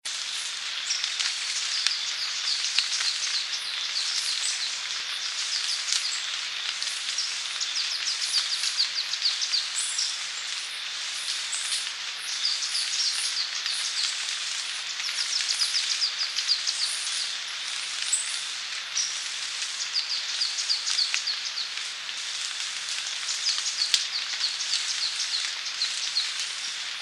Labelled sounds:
Orange-bellied Antwren (Terenura sicki)
- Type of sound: song
- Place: Reserva Biológica de Pedra Talhada, Quebrangulo, Alagoas, Brazil
- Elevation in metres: 600
- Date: 2014-07-18 7:50